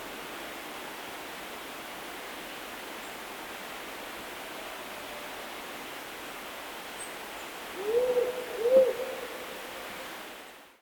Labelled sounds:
Powerful Owl (Ninox strenua)
- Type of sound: call